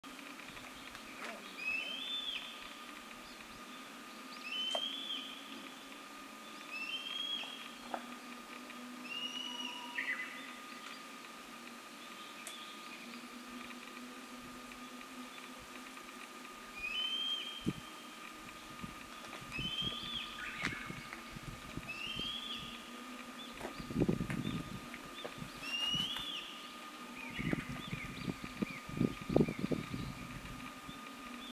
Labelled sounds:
Mountain Hawk-Eagle (Nisaetus nipalensis)
- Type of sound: call
- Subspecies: orientalis
- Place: Yamakita-machi, Kanagawa-ken, Japan
- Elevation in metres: 320
- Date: 2015-06-05 10:30